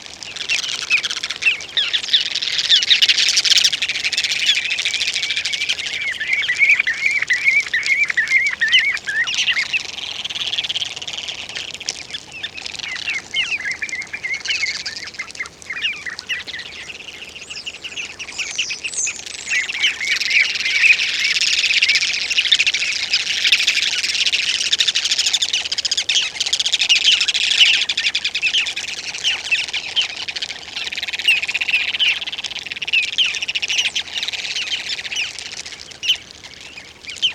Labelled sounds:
Ruddy Turnstone (Arenaria interpres)
- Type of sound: alarm call, call, flight call, song, subsong
- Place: Île-de-Sein, Finistère, Bretagne, France
- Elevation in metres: 0
- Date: 2020-09-08 08:00
- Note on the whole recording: Might also be Rock Pipit